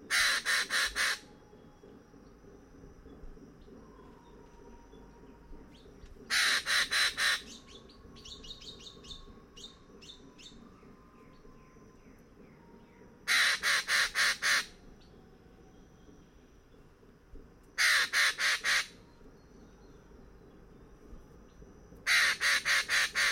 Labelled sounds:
Magnificent Bird-of-paradise (Diphyllodes magnificus)
- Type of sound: call